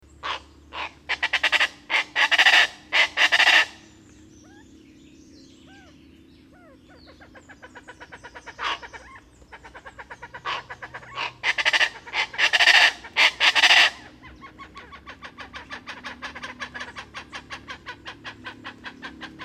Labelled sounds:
Colombian Chachalaca (Ortalis columbiana)
- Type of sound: song
- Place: San Agustin, Huila, Colombia
- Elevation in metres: 1700
- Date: 2010-06-26 08:30